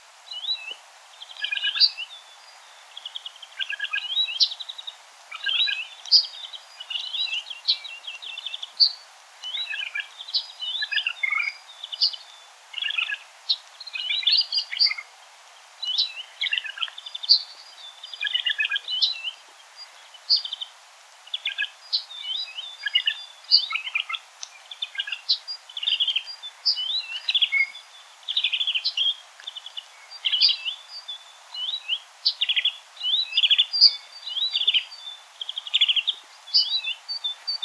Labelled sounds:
Great Grey Shrike (Lanius excubitor)
- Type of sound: song
- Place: Strängnäs Municipality, Södermanland County, Sweden
- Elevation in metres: 30
- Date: 2024-03-19 15:15